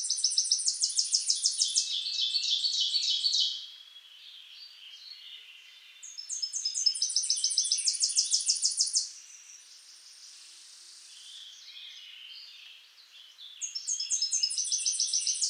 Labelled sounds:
Tennessee Warbler (Leiothlypis peregrina)
- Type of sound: song